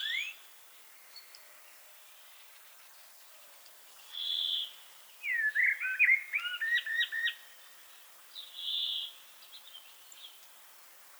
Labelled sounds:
Common Blackbird (Turdus merula)
- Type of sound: song